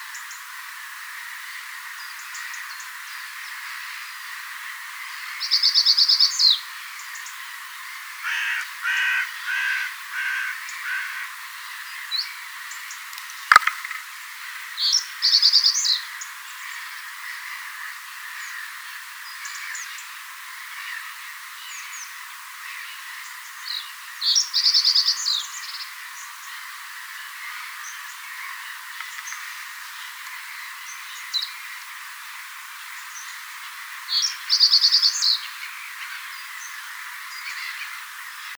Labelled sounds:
Common Reed Bunting (Emberiza schoeniclus)
- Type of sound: song